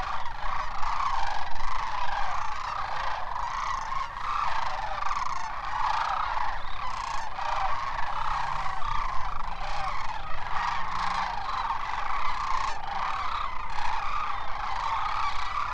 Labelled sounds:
Sandhill Crane (Antigone canadensis)